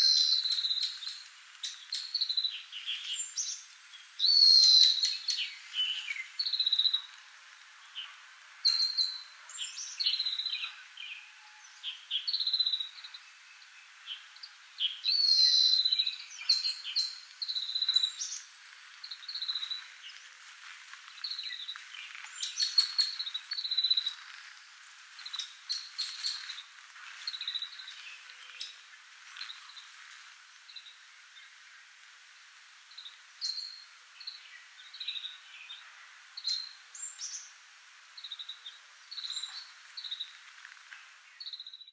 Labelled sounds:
Grey-capped Greenfinch (Chloris sinica)